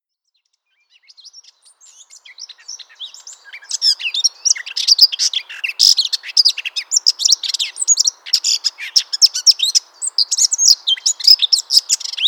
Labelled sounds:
Eurasian Blackcap (Sylvia atricapilla)
- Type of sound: subsong
- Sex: male
- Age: adult
- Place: Gmina Stęszew (near Stęszew), Poznański, Wielkopolskie, Poland
- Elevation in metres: 90
- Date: 2020-05-04 05:00
- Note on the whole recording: High Pass Filter (12dB/1000Hz). Male singing in a close proximity of a nest under construction